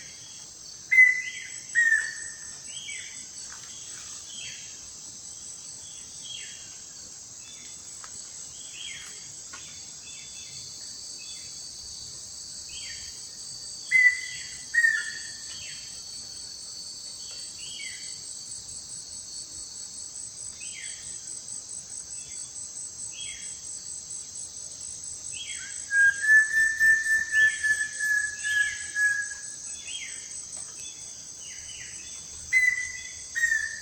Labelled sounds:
Streak-chested Antpitta (Hylopezus perspicillatus)
- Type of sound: song